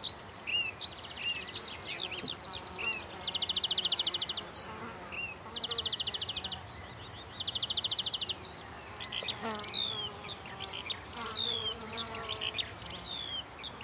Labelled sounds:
Eurasian Skylark (Alauda arvensis)
- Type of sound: song